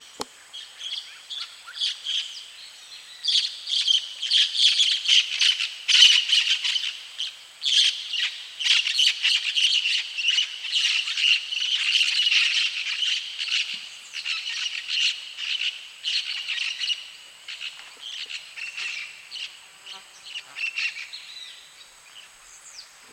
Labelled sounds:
Short-tailed Parrot (Graydidascalus brachyurus)
- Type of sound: flight call
- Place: Matoury, La Levée, French Guiana
- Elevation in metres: 10
- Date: 2017-11-18 17:00